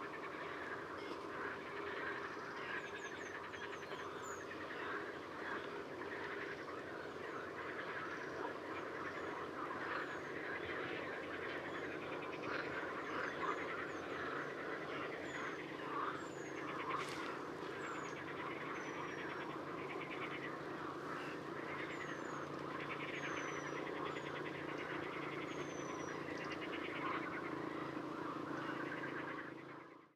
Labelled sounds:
Black-headed Penduline Tit (Remiz macronyx)
- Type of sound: call